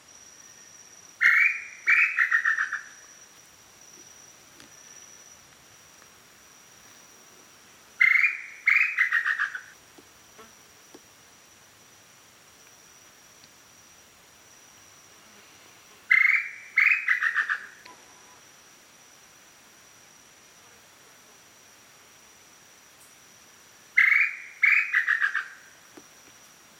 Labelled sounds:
Tataupa Tinamou (Crypturellus tataupa)
- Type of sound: song
- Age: adult
- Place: Sinop, Cascalheiras - Mato Grosso, Brazil
- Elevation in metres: 340
- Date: 2023-02-16 17:34
- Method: in the hand